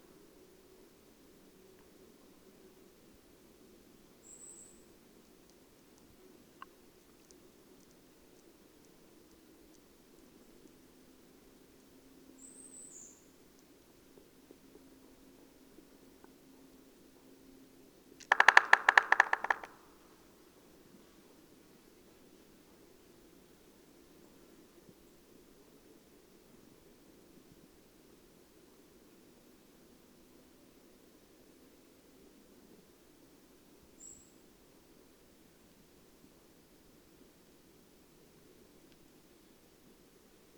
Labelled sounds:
Eurasian Three-toed Woodpecker (Picoides tridactylus)
- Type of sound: drumming